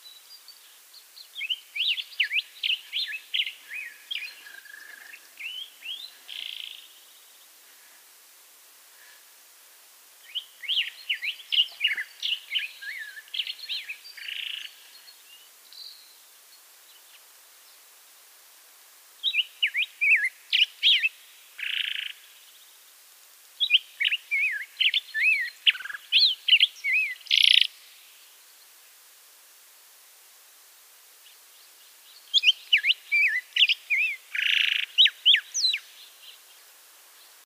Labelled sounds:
Black-headed Grosbeak (Pheucticus melanocephalus)
- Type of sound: song